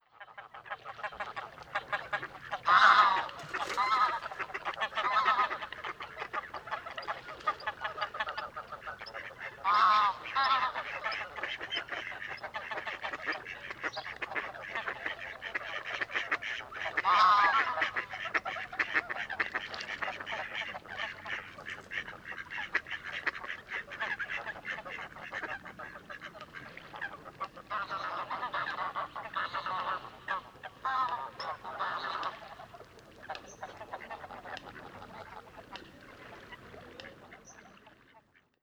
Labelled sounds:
Greylag Goose (Anser anser)
- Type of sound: call
- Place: Tierra de Campos (near Villafáfila), Zamora, Castile and León, Spain
- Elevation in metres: 700
- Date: 2023-01-02 17:00